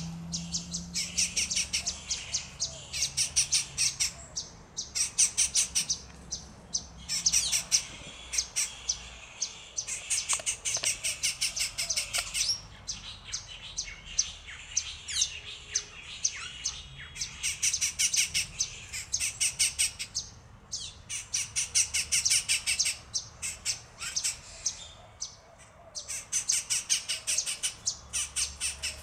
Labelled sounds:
Rufous-backed Wren (Campylorhynchus capistratus)
- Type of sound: alarm call